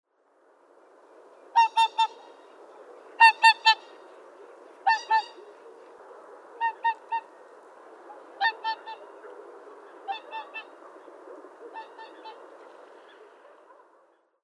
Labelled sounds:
Whooper Swan (Cygnus cygnus)
- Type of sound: call, flight call
- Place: Dojlidy Ponds, Białystok, Podlaskie Voivodeship, Poland
- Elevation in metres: 140
- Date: 2015-04-03 19:30
- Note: habitat: ponds in town borders